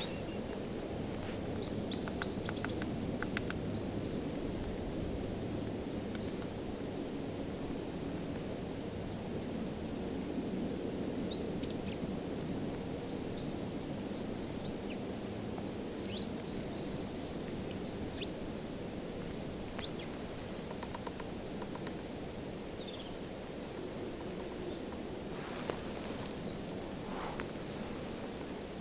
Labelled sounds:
Goldcrest (Regulus regulus)